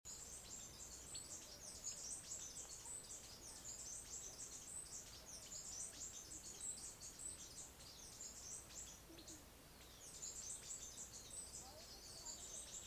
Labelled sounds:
Blue-backed Conebill (Conirostrum sitticolor)